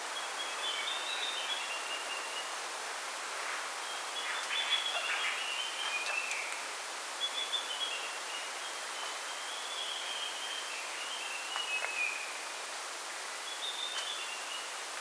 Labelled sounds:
Sharpe's Akalat (Sheppardia sharpei)
- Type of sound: song
- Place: Dibililo camp, Mafwemiro forest, Mpwapwa, Dodoma Region, Tanzania
- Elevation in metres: 1972
- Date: 2019-06-09 06:54